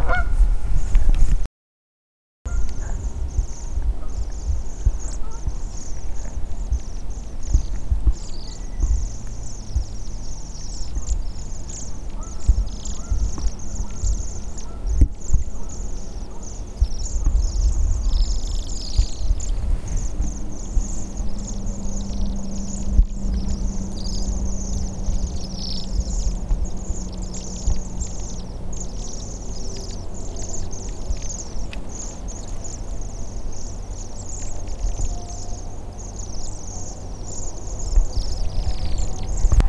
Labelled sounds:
Bohemian Waxwing (Bombycilla garrulus)
- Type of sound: song